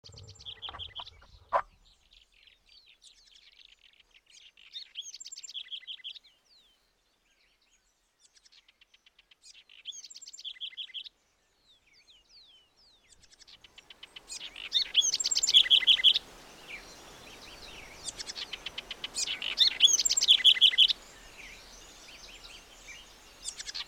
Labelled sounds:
House Wren (Troglodytes aedon)
- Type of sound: song
- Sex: male
- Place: Cañas, Departamento de Tacuarembó (Quebrada detras de casco Estancia Bichadero), Uruguay
- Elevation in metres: 240
- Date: 2021-11-24 06:30